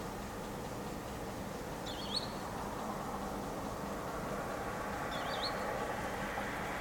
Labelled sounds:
Green Sandpiper (Tringa ochropus)
- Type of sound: nocturnal flight call
- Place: Moeskroen, Henegouwen, Waals Gewest, Belgium
- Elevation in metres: 40
- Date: 2020-07-23 02:00